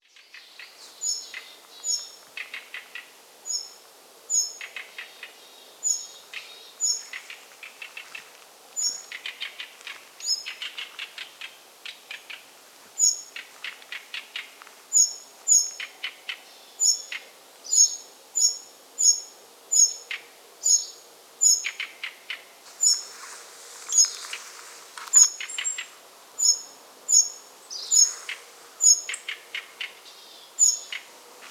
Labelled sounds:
White-throated Rock Thrush (Monticola gularis)
- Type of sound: alarm call
- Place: 阿龙山西(West Alongshan), China
- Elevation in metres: 800
- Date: 2023-07-21 07:03
- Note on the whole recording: conbination of two parts of the recording in one original recording. bird calling after pishing from short larch-birch forests along with other birds